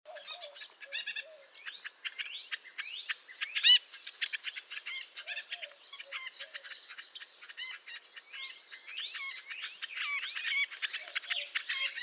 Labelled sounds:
White-breasted Nuthatch (Sitta carolinensis)
- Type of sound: begging call, call, song
- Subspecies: nelsoni
- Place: Portal, Arizona, United States
- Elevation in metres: 1400
- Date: 2015-05-21 09:14
- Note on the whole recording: same family group as earlier recording; five birds, the young recently fledged; begging and contact calls from the young, calls and contact calls from the adults, also a few songs; interval shortened at 5:36